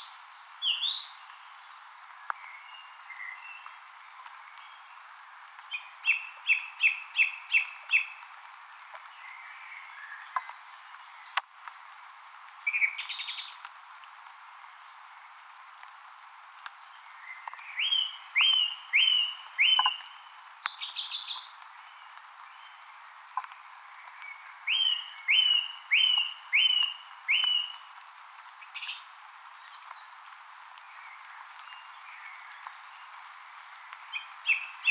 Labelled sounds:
Song Thrush (Turdus philomelos)
- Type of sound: song